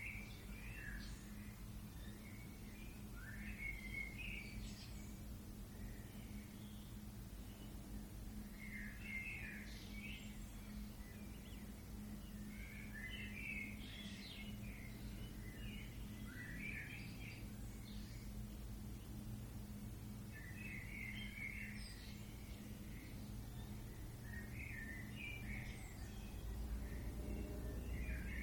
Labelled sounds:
Common Blackbird (Turdus merula)
- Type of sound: song